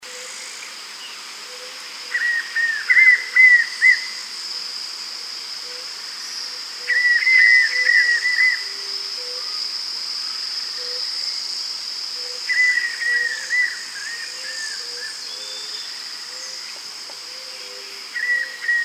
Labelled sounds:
Chaco Puffbird (Nystalus striatipectus)
- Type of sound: song
- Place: Bonito, MS. Serra da Bodoquena, Brazil
- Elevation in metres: 315
- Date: 2000-01-13 08:26
- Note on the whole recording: Dry forest and scrub